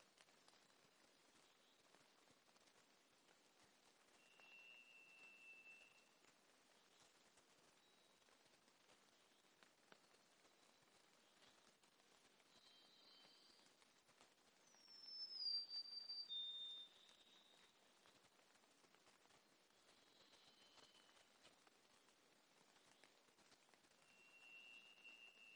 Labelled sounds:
Varied Thrush (Ixoreus naevius)
- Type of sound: song